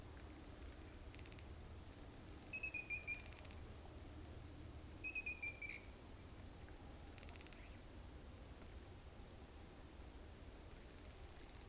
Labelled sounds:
'Maranhao-Piaui' Pygmy Tyrant (Myiornis sp)
- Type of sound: call, song
- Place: Fazenda Amelinha, Caxias, Maranhao, Brazil
- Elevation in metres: 120
- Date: 2012-08-17 06:52
- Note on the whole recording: Continuation of (and details same as) XC123470, now about 10 minutes after playback. Comes closest at about 1:00, then moves away towards end of cut